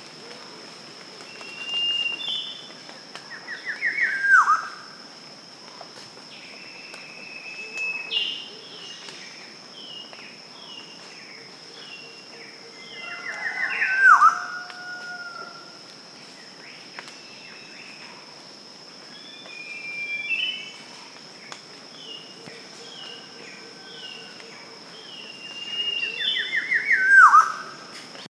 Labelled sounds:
Tanimbar Oriole (Oriolus decipiens)
- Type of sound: song